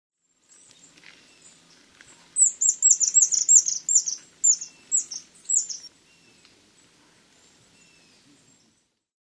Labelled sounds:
Black-capped Tyrannulet (Phyllomyias nigrocapillus)
- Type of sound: song
- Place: Parque Nacional Natural Chingaza, Cundinamarca, Colombia
- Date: 2021-11-25 07:30